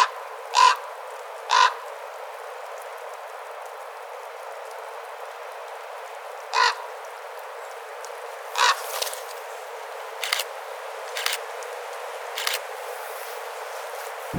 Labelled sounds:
Northern Raven (Corvus corax)
- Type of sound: call